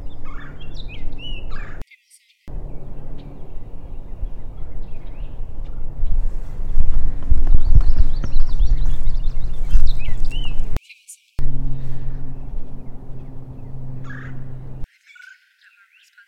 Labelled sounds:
Orchard Oriole (Icterus spurius)
- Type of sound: song